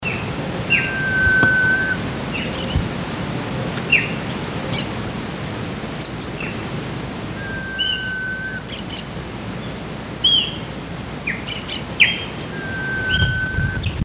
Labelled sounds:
Sunbittern (Eurypyga helias)
- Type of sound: song
- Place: road between Montividiu do Norte and Trombas, north of Goiás state, Brazil
- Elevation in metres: 400
- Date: 2008-06-27 9:30